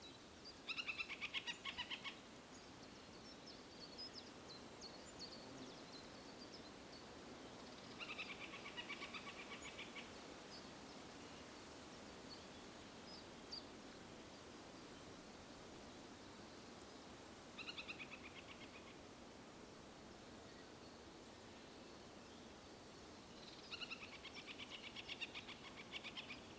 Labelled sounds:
Hen Harrier (Circus cyaneus)
- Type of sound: call, flight call
- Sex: female
- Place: Arrondissement de Poitiers (near Vouillé), Vienne, Nouvelle-Aquitaine, France
- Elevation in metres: 130
- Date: 2021-06-21 10:30